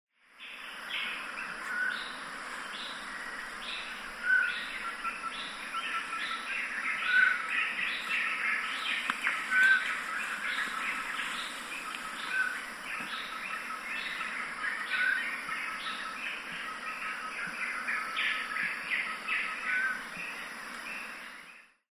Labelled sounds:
Equatorial Akalat (Sheppardia aequatorialis)